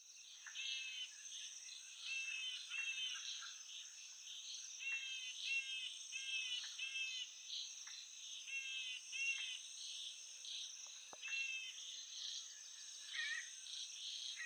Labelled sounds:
Yellow-browed Camaroptera (Camaroptera superciliaris)
- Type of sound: song
- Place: Wulki Farm, Careysburg, Montserrado, Liberia
- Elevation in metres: 30
- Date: 2015-08-24 07:30
- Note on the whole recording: Two birds, probably a pair; two different types of vocalisations